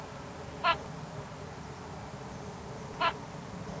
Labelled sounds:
Jack Snipe (Lymnocryptes minimus)
- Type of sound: flight call, nocturnal flight call
- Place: Gif-sur-Yvette, Essonne, Île-de-France, France
- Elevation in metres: 70
- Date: 2021-01-03 18:00